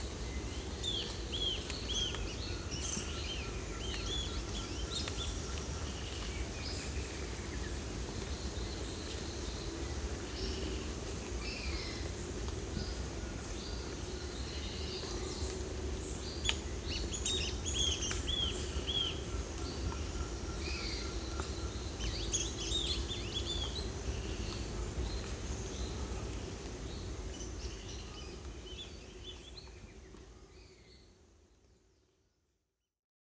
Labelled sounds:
Grey-capped Tyrannulet (Phyllomyias griseocapilla)
- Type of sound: song